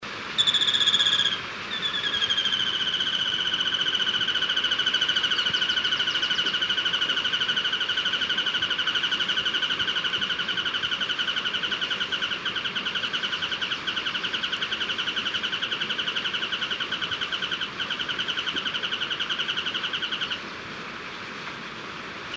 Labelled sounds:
Chusquea Tapaculo (Scytalopus parkeri)
- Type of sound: call and song, pb
- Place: Loja: Cajanuma, Ecuador
- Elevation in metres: 2700
- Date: 1991-04-04
- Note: Tape ref. XXIVA 99-103